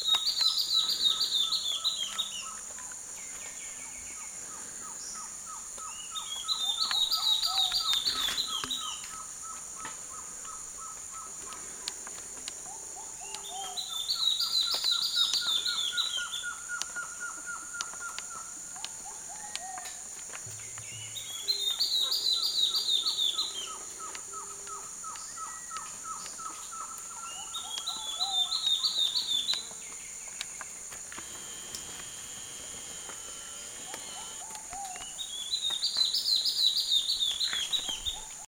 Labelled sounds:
Spot-backed Antbird (Hylophylax naevius)
- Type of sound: song